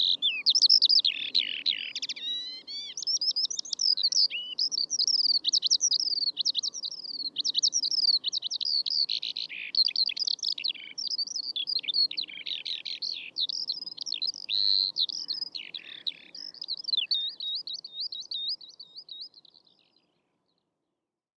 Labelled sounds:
Eurasian Skylark (Alauda arvensis)
- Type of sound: song